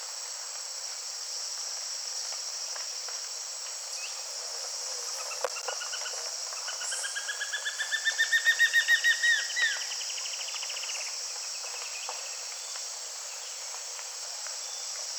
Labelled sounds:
Greyish Mourner (Rhytipterna simplex)